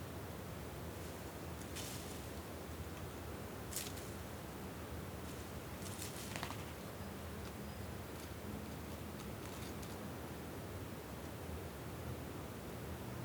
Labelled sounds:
Great Spotted Woodpecker (Dendrocopos major)
- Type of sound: foraging sound